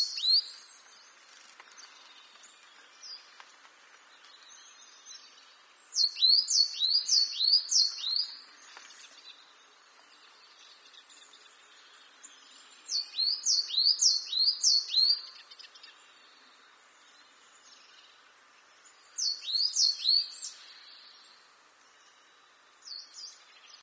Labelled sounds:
Coal Tit (Periparus ater)
- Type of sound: song